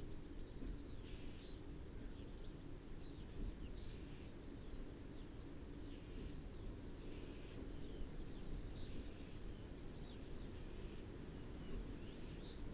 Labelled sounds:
Eurasian Wren (Troglodytes troglodytes)
- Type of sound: begging call